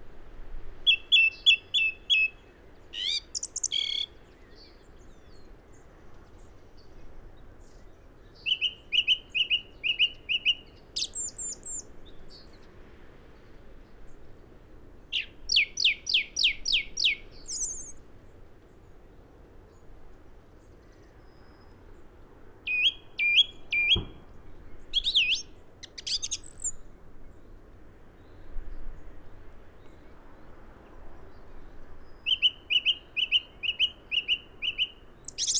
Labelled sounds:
Song Thrush (Turdus philomelos)
- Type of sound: song